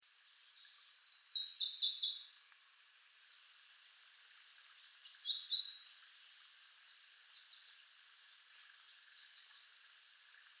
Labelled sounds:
American Yellow Warbler (Setophaga aestiva)
- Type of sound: song
- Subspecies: sonorana
- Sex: male
- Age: adult
- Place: San Bernardino National Wildlife Refuge, Cochise County, Arizona, United States
- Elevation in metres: 1100
- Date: 2020-08-21 09:07
- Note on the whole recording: two singing from the canopy, getting farther apart; not seen; singing from the canopy of cottonwoods (15-20m)